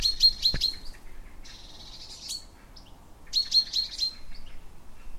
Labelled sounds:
Common Chaffinch (Fringilla coelebs)
- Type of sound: alarm call
- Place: Bangor, North Down, Northern Ireland, United Kingdom
- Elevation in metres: 30
- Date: 2014-07-06 07:30
- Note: Chaffinch vocalisations are varied but emphatic 'pink' (also rendered as 'fink') notes are part and parcel of much of the vocabulary. The note can be uttered on its own, in a short series (as here), or delivered as two identical notes in rapid succession. It serves as a contact call between birds that may be out of sight of each other and is also used by individuals who find themselves solo but who then use to call to try and find other Chaffinches. In addition, the note (or notes) is used to denote unease. In this recording a Sparrowhawk had just flown off with a freshly killed Blackbird. All songbirds in the vicinity were - naturally - highly agitated and several were vocalising, even though the Sparrowhawk had already departed about 30 seconds prior to the recording. The opening salvo of Chaffinch is followed by a Blue Tit and, just before and after the second burst of Chaffinch calls, one of several Goldfinches can also be heard